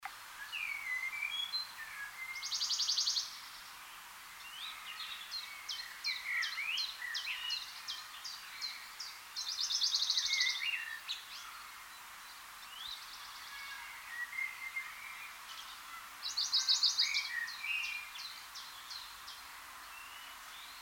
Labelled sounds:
Western Bonelli's Warbler (Phylloscopus bonelli)
- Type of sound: song
- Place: Bavaria (near Garmisch-Partenkirchen), Oberbayern, Bayern, Germany
- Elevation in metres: 800
- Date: 2017-05-18 17:00
- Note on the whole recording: Identified initially as Western Bonelli's warbler, would appreciate confirmation. See also XC374159. Editing: High-pass filter, cutoff frequency 1kHz, some amplification. Equipment: Olympus WS-822 digital recorder with Audio-technica ATR 6550 shotgun